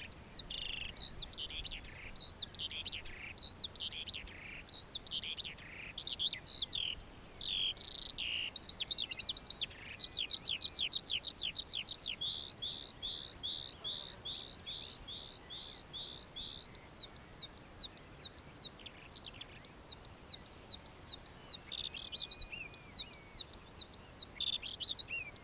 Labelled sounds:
Eurasian Skylark (Alauda arvensis)